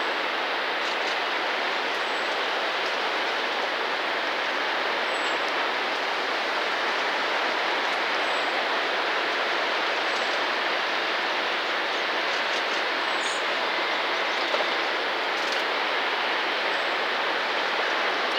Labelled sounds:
Common Rosefinch (Carpodacus erythrinus)
- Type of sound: call